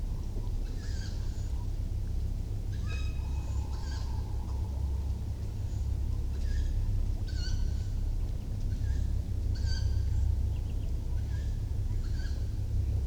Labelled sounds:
Tawny Owl (Strix aluco)